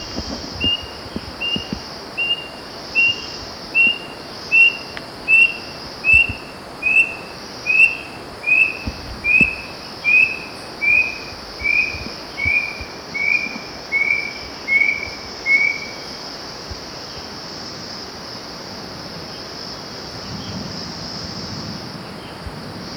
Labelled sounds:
Rusty-breasted Cuckoo (Cacomantis sepulcralis)
- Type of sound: song
- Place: Gunung Gede National Park, Java, Indonesia
- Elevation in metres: 1500
- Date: 1996-04-10